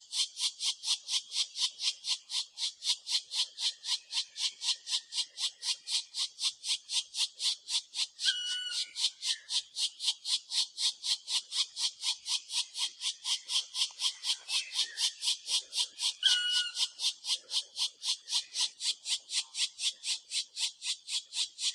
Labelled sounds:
Black Woodpecker (Dryocopus martius)
- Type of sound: begging call, call, flight call
- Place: Stolowe Mts. National Park (near Kudowa-Zdrój), Kłodzko County, Lower Silesian Voivodeship, Poland
- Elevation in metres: 800
- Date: 2014-05-19 19:40